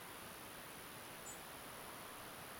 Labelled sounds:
European Robin (Erithacus rubecula)
- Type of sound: nocturnal flight call
- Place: Espirat, Puy-de-Dôme, Auvergne-Rhône-Alpes, France
- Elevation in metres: 340
- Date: 2019-08-30 03:30